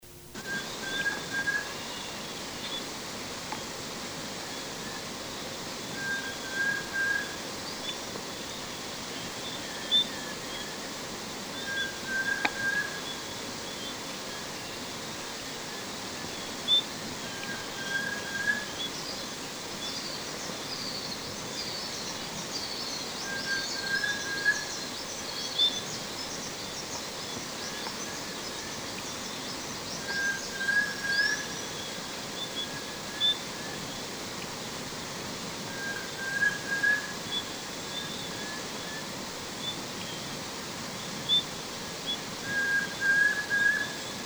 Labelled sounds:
Rufous-faced Antpitta (Grallaria erythrotis)
- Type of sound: song
- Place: Cochabamba: Tambo Pata (Incachaca), Bolivia
- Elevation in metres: 2800
- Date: 1984-01-08